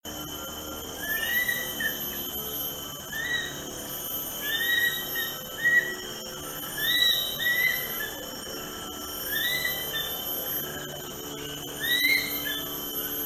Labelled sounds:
Changeable Hawk-Eagle (Nisaetus cirrhatus)
- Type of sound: call
- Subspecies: limnaeetus
- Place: Ayer Hitam Forest Reserve, Puchong, Selangor, Malaysia
- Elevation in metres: 50
- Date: 2021-04-22 10:07